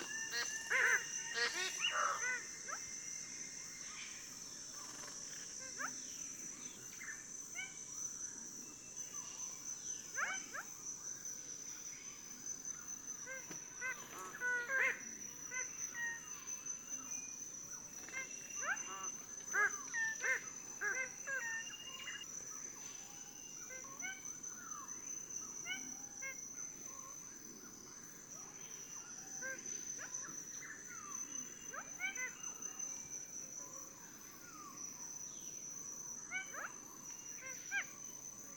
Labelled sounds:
Red Bird-of-paradise (Paradisaea rubra)
- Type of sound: song